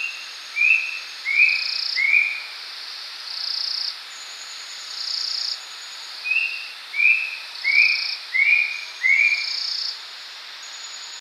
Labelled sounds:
Rusty-breasted Cuckoo (Cacomantis sepulcralis)
- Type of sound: song